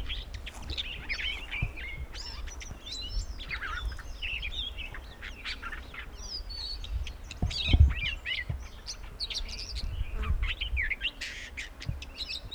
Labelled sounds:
Mocking Cliff Chat (Thamnolaea cinnamomeiventris)
- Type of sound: call